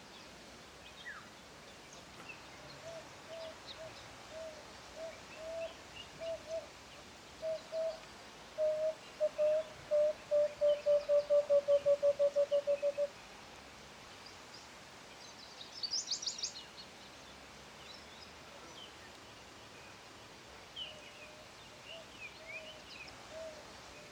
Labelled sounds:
Emerald-spotted Wood Dove (Turtur chalcospilos)
- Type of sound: song